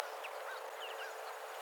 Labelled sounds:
Short-billed Dowitcher (Limnodromus griseus)
- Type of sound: call
- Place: Berkeley Township (near Lacey Township), Ocean County, New Jersey, United States
- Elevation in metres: 0
- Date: 2021-08-06 08:00